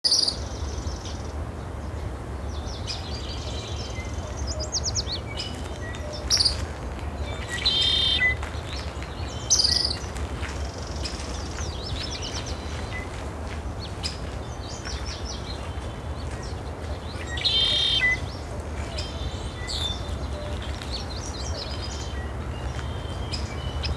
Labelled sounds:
Tropical Kingbird (Tyrannus melancholicus)
- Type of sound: call
- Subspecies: satrapa
- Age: adult
- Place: Sweetwater Wetlands Preserve, Tucson, Pima County, Arizona, United States
- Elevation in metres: 700
- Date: 2018-06-20 08:00
- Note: Wetlands preserve, in surrounding cottonwoods. Near highway, so there's a lot of ambient noise. Calls at time 0:01, 0:06, and 0:09, interspersed with the RWBLs and YEWAs